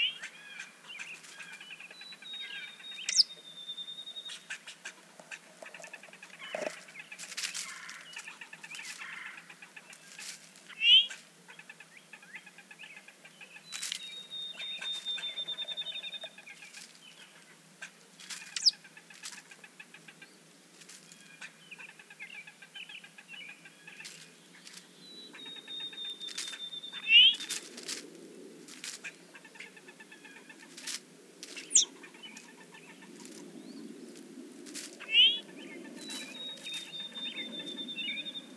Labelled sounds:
Eastern Towhee (Pipilo erythrophthalmus)